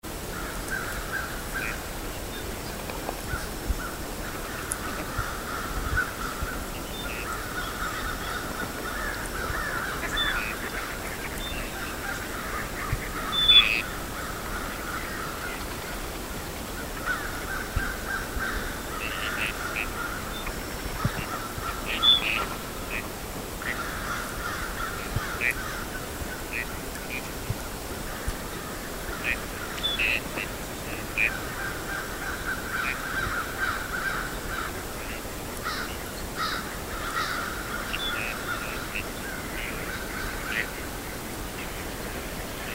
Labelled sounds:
Gadwall (Mareca strepera)
- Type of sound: call
- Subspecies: strepera
- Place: Duck River Unit, National Wildlife Refuge, Tennessee, United States
- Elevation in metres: 100
- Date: 2010-02-18
- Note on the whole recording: both honk and high pitched squeak